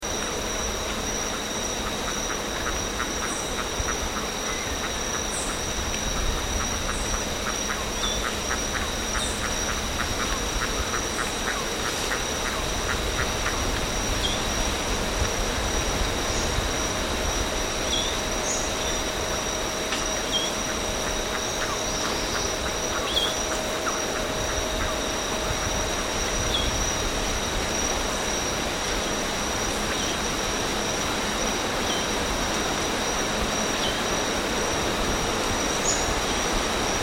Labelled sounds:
Trinidad Piping Guan (Pipile pipile)
- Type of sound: call
- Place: Morne Bleu, Trinidad & Tobago
- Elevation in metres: 700
- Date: 2008-07-26 6:30
- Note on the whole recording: Soft notes emitted while feeding